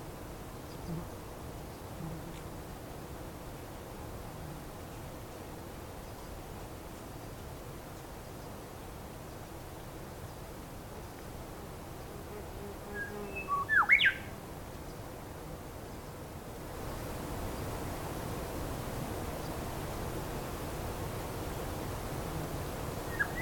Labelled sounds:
Whiskered Wren (Pheugopedius mystacalis)